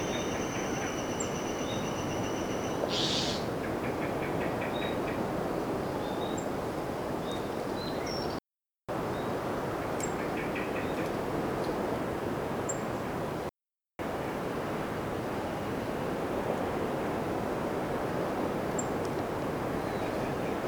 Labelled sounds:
Eurasian Jay (Garrulus glandarius)
- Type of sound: call
- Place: Vila Nova de Cacela (near Tavira), Vila Real de Santo António, Faro, Portugal
- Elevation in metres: 0
- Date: 2019-05-29 20:49